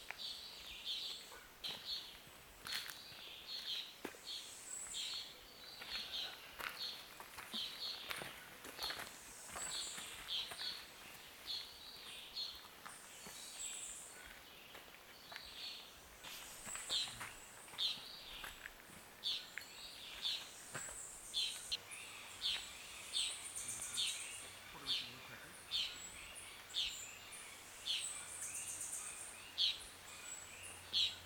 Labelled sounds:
Puerto Rican Tody (Todus mexicanus)
- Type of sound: call